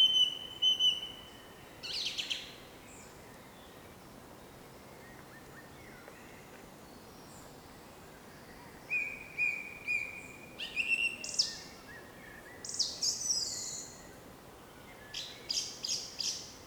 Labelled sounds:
Song Thrush (Turdus philomelos)
- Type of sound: song